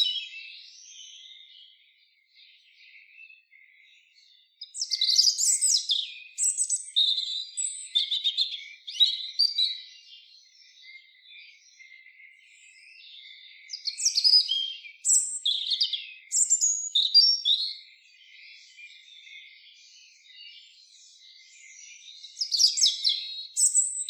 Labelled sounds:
European Robin (Erithacus rubecula)
- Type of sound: song